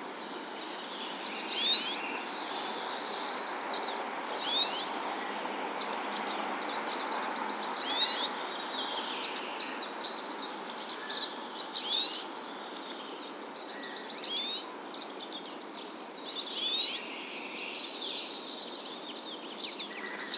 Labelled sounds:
Pine Siskin (Spinus pinus)